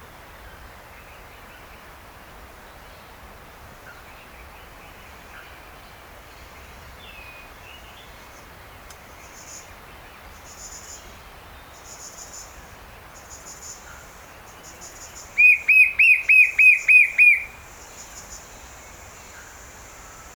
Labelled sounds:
White-shouldered Fire-eye (Pyriglena leucoptera)
- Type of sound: song